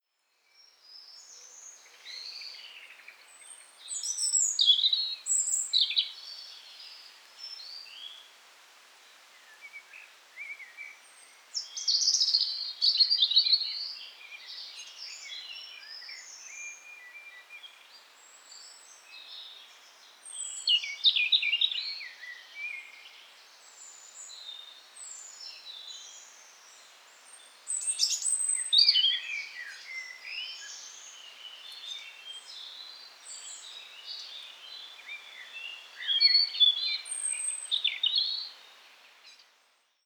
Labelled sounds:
European Robin (Erithacus rubecula)
- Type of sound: song
- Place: Rochemaure, Ardèche, Auvergne-Rhône-Alpes, France
- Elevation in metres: 70
- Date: 2017-05-14 15:00
- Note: SennheiserME66-K6/ZOOM H2n ; High Pass Filter 1500Hz 6db